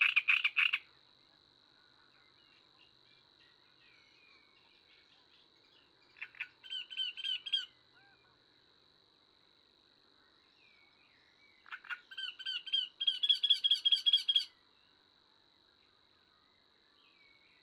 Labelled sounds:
Great Reed Warbler (Acrocephalus arundinaceus)
- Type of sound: song